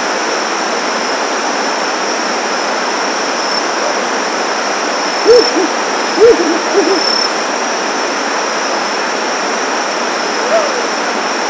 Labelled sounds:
African Wood Owl (Strix woodfordii)
- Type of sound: song